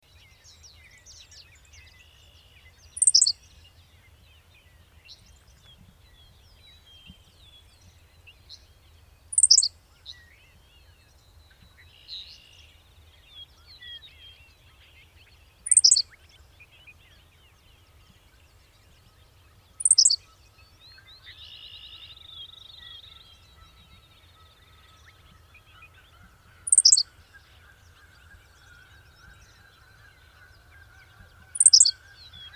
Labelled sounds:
Henslow's Sparrow (Centronyx henslowii)
- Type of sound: song
- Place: Beech Run Road, Preston Co., West Virginia, United States
- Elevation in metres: 630
- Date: 2010-05-02 10:30